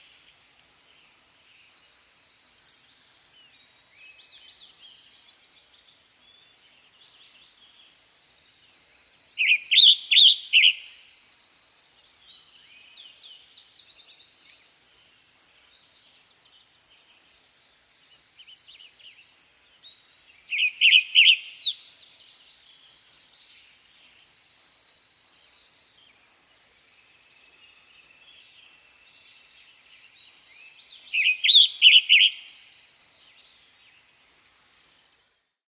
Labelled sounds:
Western Tanager (Piranga ludoviciana)
- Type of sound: song